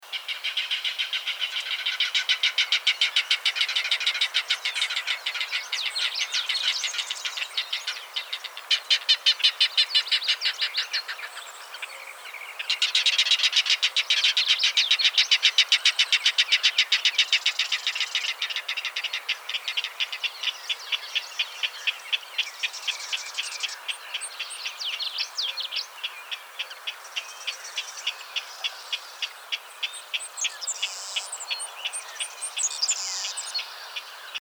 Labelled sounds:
Ridgway's Rail (Rallus obsoletus)
- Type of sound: call
- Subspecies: levipes
- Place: Upper Newport Bay Nature Preserve, Orange County, California, United States
- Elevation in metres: 0
- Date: 2015-05-17 06:32